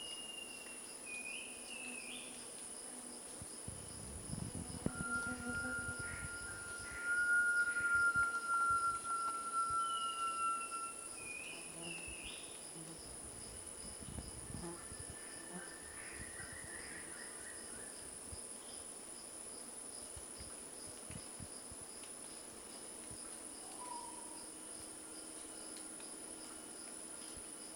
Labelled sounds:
Brazilian Tinamou (Crypturellus strigulosus)
- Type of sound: song